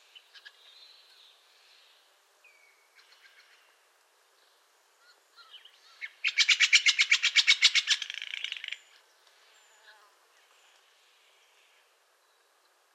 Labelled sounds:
Steller's Jay (Cyanocitta stelleri)
- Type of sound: call